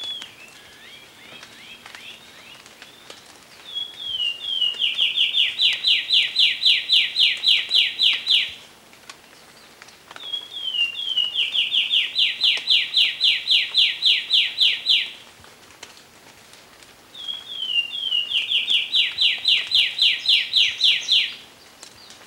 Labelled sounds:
Riverbank Warbler (Myiothlypis rivularis)
- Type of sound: song